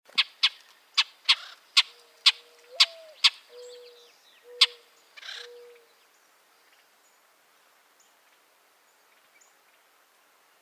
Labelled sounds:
Scott's Oriole (Icterus parisorum)
- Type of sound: call, interaction calls
- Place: Portal, Arizona, United States
- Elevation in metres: 1400
- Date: 2013-04-18 16:56